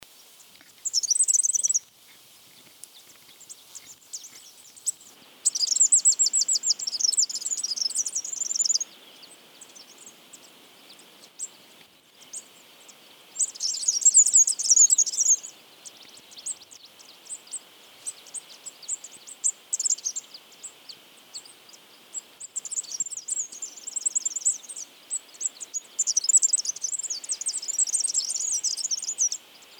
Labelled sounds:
Southern Double-collared Sunbird (Cinnyris chalybeus)
- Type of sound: song
- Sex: male
- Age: adult
- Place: Cape of Good Hope NP, Western Cape, South Africa
- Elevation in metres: 120
- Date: 2019-10-18 07:16